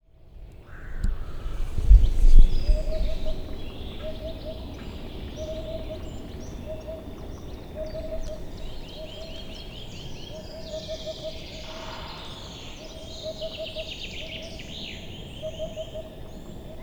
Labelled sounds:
Eurasian Hoopoe (Upupa epops)
- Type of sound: call, song
- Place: Tarnowa Łąka -- Forest behing the water control station, Góra County, Lower Silesian Voivodeship, Poland
- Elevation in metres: 80
- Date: 2022-04-19 7:26